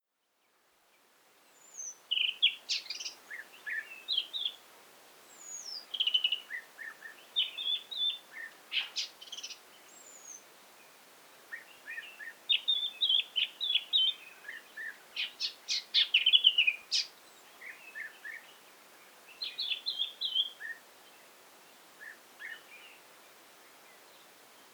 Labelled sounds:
Chestnut-vented Warbler (Curruca subcoerulea)
- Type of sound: imitation
- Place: Karee Kloof Private Nature Reserve, Free State, South Africa
- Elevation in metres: 1400
- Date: 2018-10-06 13:30
- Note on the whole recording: Bird calling 5-10 mts from the recorder. Mimicry includes European Bee-eater, Red-throated Wryneck, Swallow-tailed Bee-eater, Acacia Pied Barbet, Southern Masked Weaver & White-bellied Sunbird. May be more...? Recorder Input Level 7.0, Recorder Low Cut Filter 160Hz, Amplification Peak -3.0dB, Noise Reduction 12dB, High Pass Filter 12dB - 400Hz